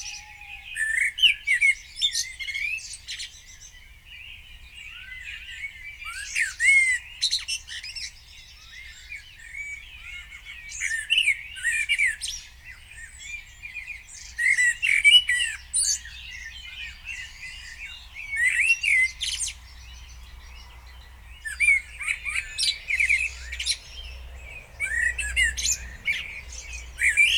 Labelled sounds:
Common Blackbird (Turdus merula)
- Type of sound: song